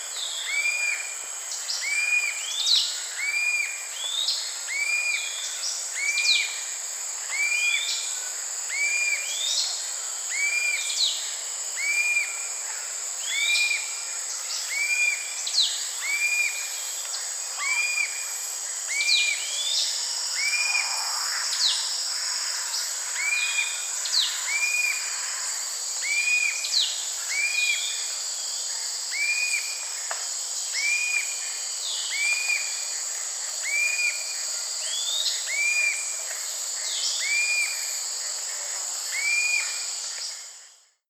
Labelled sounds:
Purplish Jacamar (Galbula chalcothorax)
- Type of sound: call
- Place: Sani Lodge, Sucumbíos, Ecuador
- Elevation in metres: 240
- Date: 2019-05-25 09:00
- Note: same ind. as XC476756